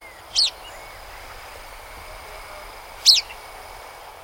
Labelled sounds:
Richard's Pipit (Anthus richardi)
- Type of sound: call
- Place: Khao Lak, Phang-nga, Thailand
- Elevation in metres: 10
- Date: 2010-01-08 07:00